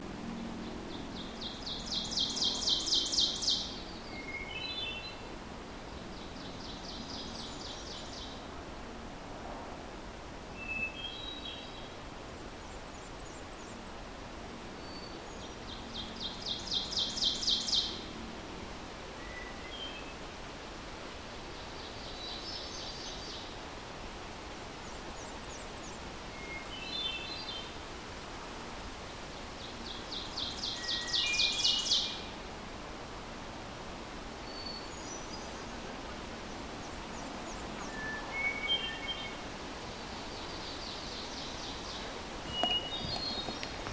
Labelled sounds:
Ovenbird (Seiurus aurocapilla)
- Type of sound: song
- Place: French Mountain, Rome, Kennebec County, Maine, United States
- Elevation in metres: 220
- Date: 2015-06-13 12:21
- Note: Recorded in a mixed forest with northern hardwoods and scattered eastern hemlock and eastern white pine. Equipment: Olympus LS-10 and a Sennheiser ME-67 microphone. Modifications to the file: cropped